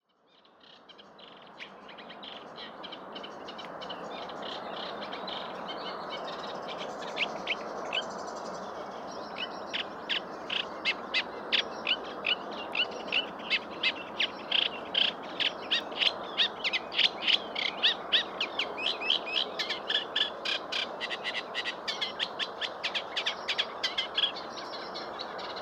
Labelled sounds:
Eurasian Reed Warbler (Acrocephalus scirpaceus)
- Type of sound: song
- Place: Fysingen, Sigtuna Municipality, Stockholms län, Sweden
- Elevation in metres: 0
- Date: 2023-05-21 09:00